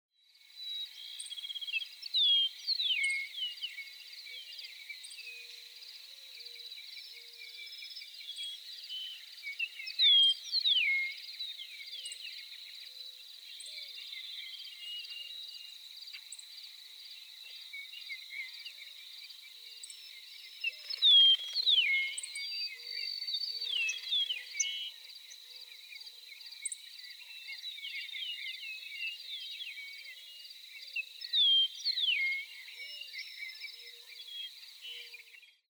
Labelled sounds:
Eastern Meadowlark (Sturnella magna)
- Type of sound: song
- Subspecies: lilianae
- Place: Elgin, Santa Cruz County, Arizona, United States
- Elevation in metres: 1500
- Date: 2012-07-23 06:46